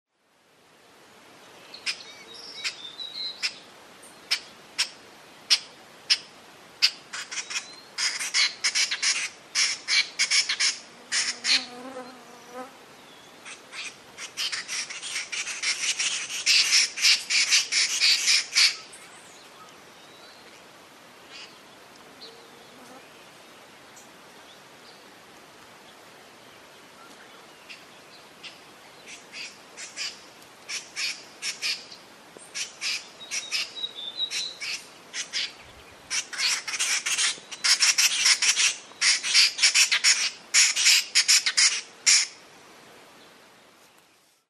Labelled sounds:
Fasciated Wren (Campylorhynchus fasciatus)
- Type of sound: song
- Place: Reserva Natural La Ceiba (Zapotillo - Loja) El Oro de Pilares, Ecuador
- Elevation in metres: 380
- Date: 2015-08-05 08:00